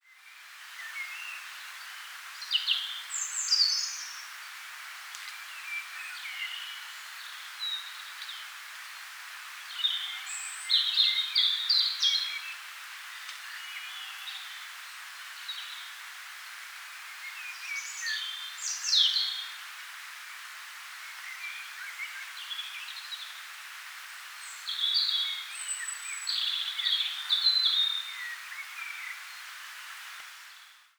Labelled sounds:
European Robin (Erithacus rubecula)
- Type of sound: song
- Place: Ioannina (near Chionades), Epirus, Decentralized Administration of Epirus and Western Macedonia, Greece
- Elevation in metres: 1100
- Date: 2016-06-07 16:02